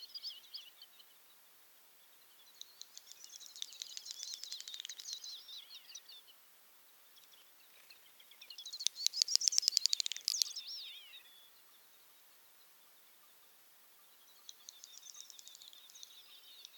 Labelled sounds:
Great Snipe (Gallinago media)
- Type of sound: song